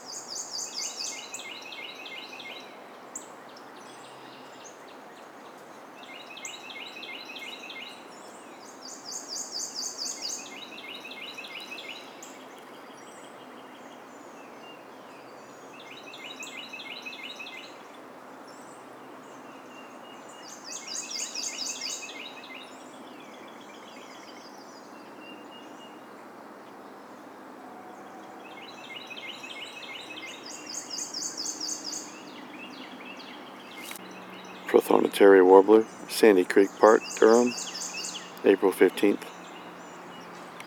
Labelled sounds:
Prothonotary Warbler (Protonotaria citrea)
- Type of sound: song